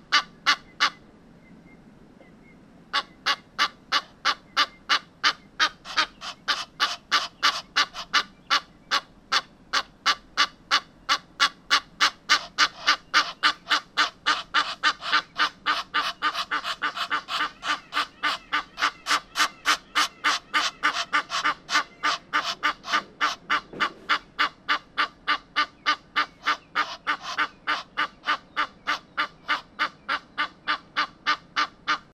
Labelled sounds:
Egyptian Goose (Alopochen aegyptiaca)
- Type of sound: call